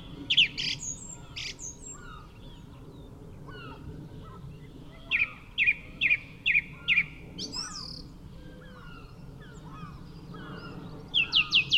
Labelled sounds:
Song Thrush (Turdus philomelos)
- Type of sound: song